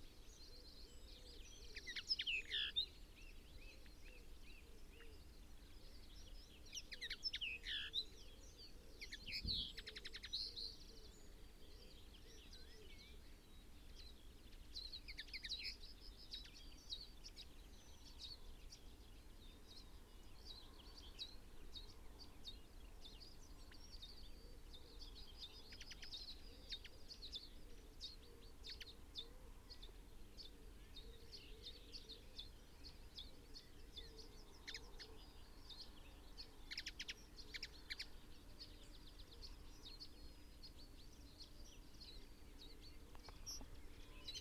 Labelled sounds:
Common Linnet (Linaria cannabina)
- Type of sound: song